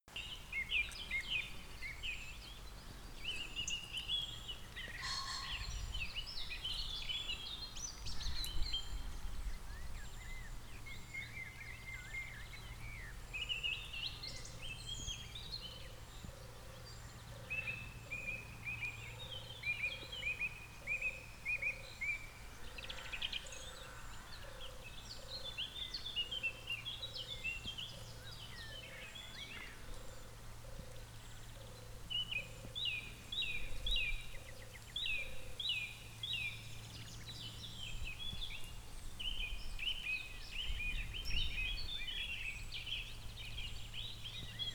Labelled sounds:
Song Thrush (Turdus philomelos)
- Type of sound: song
- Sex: male
- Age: adult
- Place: Bratislava, Bratislava IV, Bratislava Region, Slovakia
- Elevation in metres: 140
- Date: 2022-05-08 17:30
- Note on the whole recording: the edge of the alluvial forest and the meadow, temperature +20 degrees Celsius, cloudy, light wind, high-passed